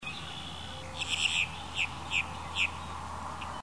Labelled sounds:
Boat-tailed Grackle (Quiscalus major)
- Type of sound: car heard in background
- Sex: male
- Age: adult
- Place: St. Marks NWR, Wakulla County, Florida, United States
- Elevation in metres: 0
- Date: 2022-02-27 05:54
- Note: Car heard in background